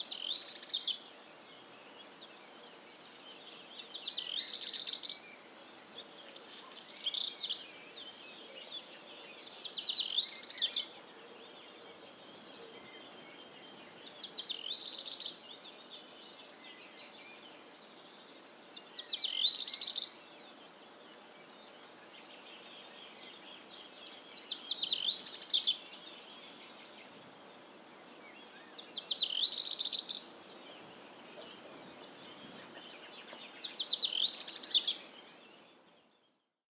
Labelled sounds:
Black Redstart (Phoenicurus ochruros)
- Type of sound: song